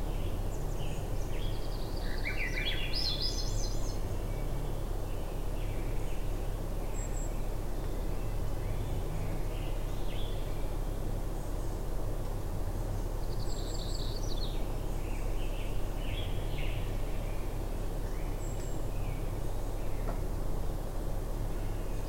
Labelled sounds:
Swainson's Thrush (Catharus ustulatus)
- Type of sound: song